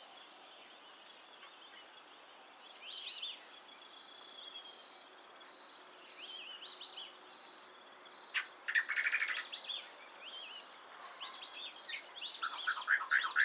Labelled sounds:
Lesser Swamp Warbler (Acrocephalus gracilirostris)
- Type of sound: song